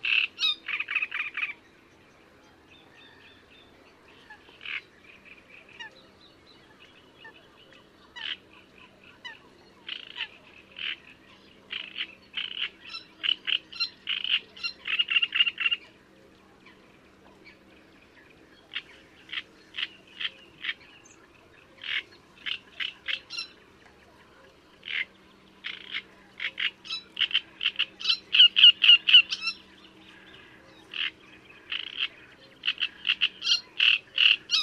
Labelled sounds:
Great Reed Warbler (Acrocephalus arundinaceus)
- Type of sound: song